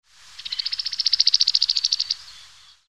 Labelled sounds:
Shiny Cowbird (Molothrus bonariensis)
- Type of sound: song
- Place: PN Lago Puelo, Chubut, Argentina